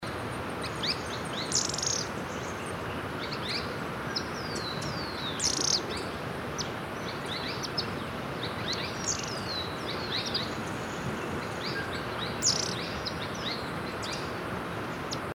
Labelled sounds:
Cinnamon Flycatcher (Pyrrhomyias cinnamomeus)
- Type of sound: call
- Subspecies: pyrrhopterus
- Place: Pichincha: Tandayapa ridge 3 km SSW Tandayapa, Ecuador
- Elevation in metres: 2300
- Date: 1997-05-04 10:35